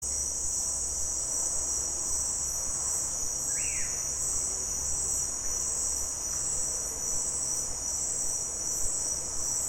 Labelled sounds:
Pauraque (Nyctidromus albicollis)
- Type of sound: call
- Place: Provincia de Guanacaste, Costa Rica
- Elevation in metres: 20
- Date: 2017-01-19 19:00